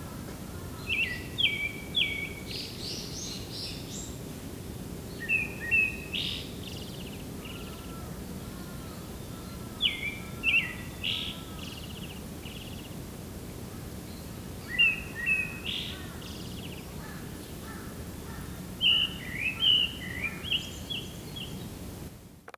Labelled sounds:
Pale Thrush (Turdus pallidus)
- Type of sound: song